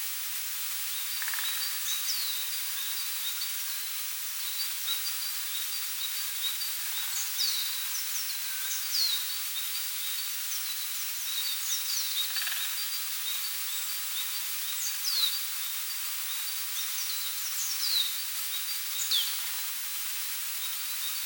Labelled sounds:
Great Spotted Woodpecker (Dendrocopos major)
- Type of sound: drumming